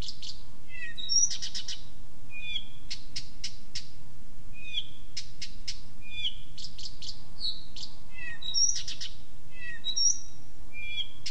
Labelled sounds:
Blyth's Reed Warbler (Acrocephalus dumetorum)
- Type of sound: song